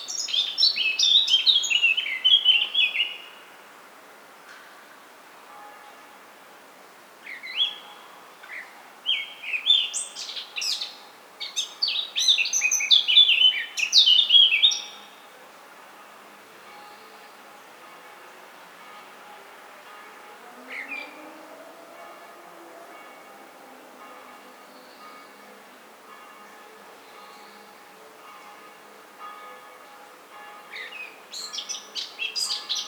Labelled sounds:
Eurasian Blackcap (Sylvia atricapilla)
- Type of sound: song